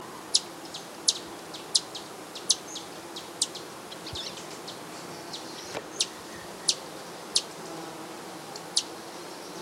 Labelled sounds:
White-eared Hummingbird (Basilinna leucotis)
- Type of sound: call
- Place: Floripondio road, Volcan de Nieve, Jalisco 2400 -, Mexico
- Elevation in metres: 2600
- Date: 2002-03-25 11:00